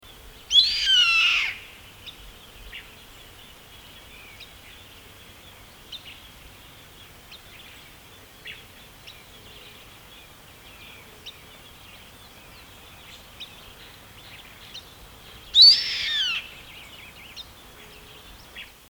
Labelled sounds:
Yellow-headed Caracara (Milvago chimachima)
- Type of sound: call
- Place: Santa Catarina; c.10 km from Urubici on road to Florianopolis, Brazil
- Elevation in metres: 1000
- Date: 1997-12-16
- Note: Previously published on AVoCet as AV8174. Certainty: 100%. ID determined by: not specifically indicated; recordist normally sees birds recorded and indicates if any question. GPS: estimate from Google Earth